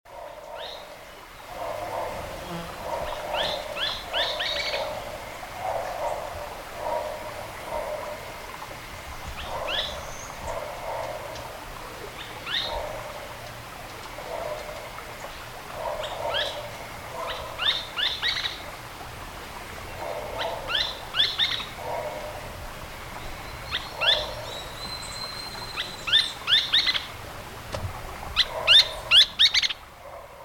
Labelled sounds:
Azara's Spinetail (Synallaxis azarae)